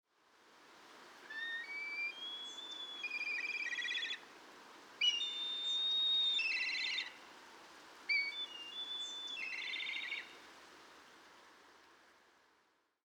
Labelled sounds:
Black Kite (Milvus migrans)
- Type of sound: alarm call
- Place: Västra Götaland, Sweden
- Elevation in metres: 160
- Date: 2019-07-18 12:27